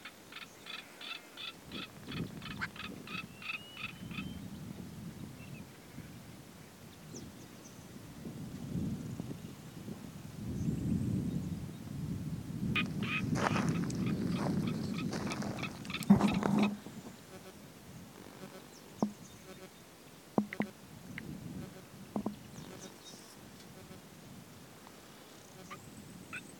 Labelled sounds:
Northern Black Korhaan (Afrotis afraoides)
- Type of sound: call